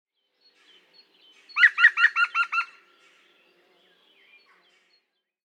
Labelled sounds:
European Green Woodpecker (Picus viridis)
- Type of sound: song
- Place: Sala Municipality, Västmanland County, Sweden
- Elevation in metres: 60
- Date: 2022-06-06 07:30